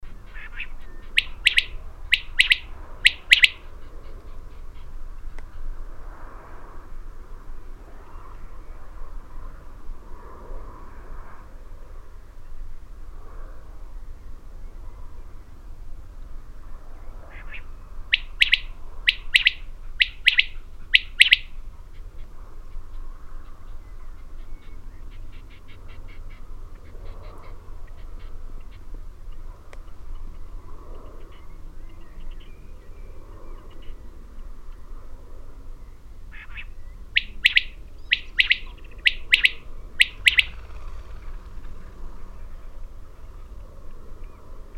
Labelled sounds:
Common Quail (Coturnix coturnix)
- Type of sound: call
- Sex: male
- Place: Ryedale District (near Helperthorpe), North Yorkshire, England, United Kingdom
- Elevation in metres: 100
- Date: 2010-06-10 04:46